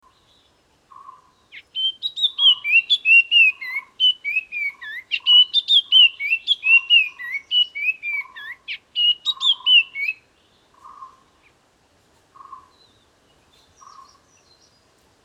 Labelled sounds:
Puff-throated Babbler (Pellorneum ruficeps)
- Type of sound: duet
- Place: Nandi Hills, Karnataka, India
- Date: 2019-04-05 6:50